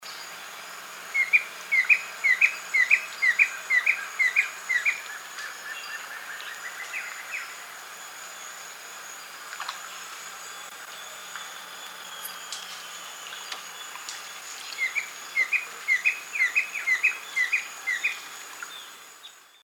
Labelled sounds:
Klages's Antwren (Myrmotherula klagesi)
- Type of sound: song
- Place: Rio Jauaperi, Amazonas, Brazil
- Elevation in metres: 20
- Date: 2002-10-03 17:45